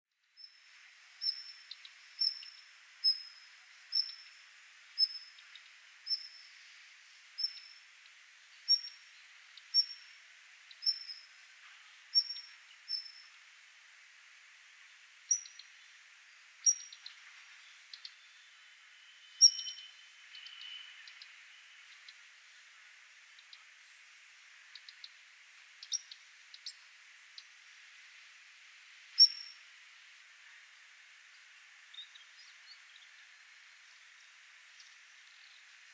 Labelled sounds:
Daurian Redstart (Phoenicurus auroreus)
- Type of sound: call
- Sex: male
- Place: Tianlin Community, Shanghai, China
- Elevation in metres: 10
- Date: 2021-11-16 12:00